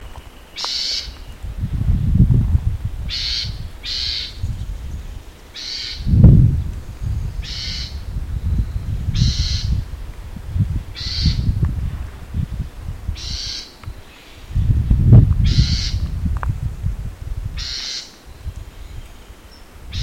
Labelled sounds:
Bewick's Wren (Thryomanes bewickii)
- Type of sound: alarm call
- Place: Rubio Canyon, Altadena, San Gabriel Mountains, Los Angeles County, California, United States
- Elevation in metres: 550
- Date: 2017-02-11 11:47
- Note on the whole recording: Scolding calls made after I played a recording of another Bewick's wren obtained a few hundred meters to the north. A second Bewick's wren is audible in the background. Recorded at the floor of a canyon with chaparral and scattered canyon live oaks, California bay, and California sycamore. Equipment: Sony PCM-M10 recorder and a Sennheiser ME67 microphone. Edits: trimmed at both ends